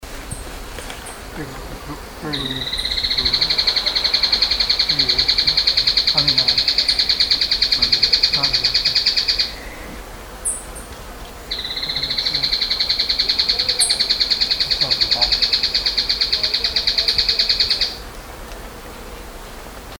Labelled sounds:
Silvery-fronted Tapaculo (Scytalopus argentifrons)
- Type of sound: call
- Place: Cerro Colorado, Comarca Ngobe-Bugle (formerly Chiriqui province), Panama
- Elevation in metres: 1600
- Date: 2012-08-21 09:00
- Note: A very common bird in this area. Apologies for folks talking